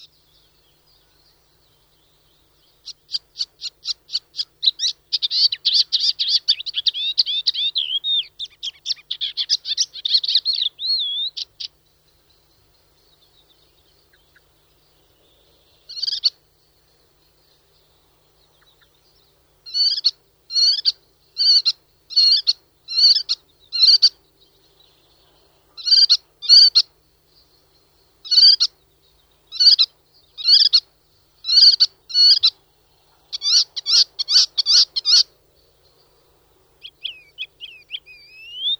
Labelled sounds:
Icterine Warbler (Hippolais icterina)
- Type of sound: song